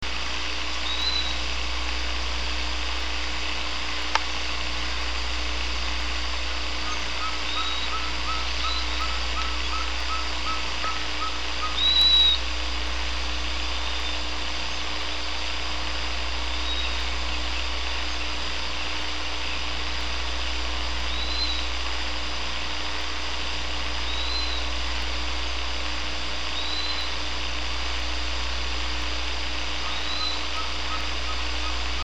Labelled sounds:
Southern Beardless Tyrannulet (Camptostoma obsoletum)
- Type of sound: alarm call
- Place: Praia do Gamela, Sirinhaém, Pernambuco, Brazil
- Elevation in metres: 0
- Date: 2006-09-24 6:20
- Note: Against Glaucidium brasilianum